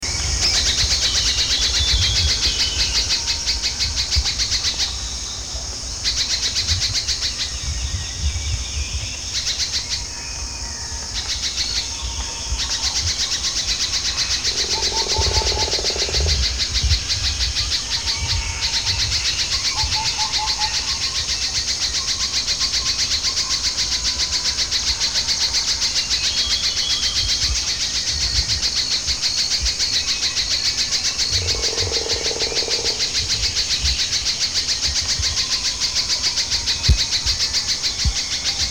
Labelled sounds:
Little Spiderhunter (Arachnothera longirostra)
- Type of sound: call, song
- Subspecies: buettikoferi
- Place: Borneo Rainforest Lodge, Danum Valley, Sabah, Borneo, Malaysia
- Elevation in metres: 150
- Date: 1996-12-24 10:00